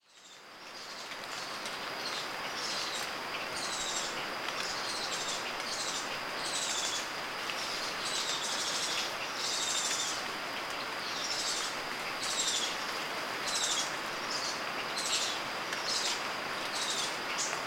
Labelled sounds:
Yunnan Fulvetta (Alcippe fratercula)
- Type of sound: call
- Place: KM38 Roadside, Doi Inthanon National Park, Thailand
- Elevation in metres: 1700
- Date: 2014-07-07 17:30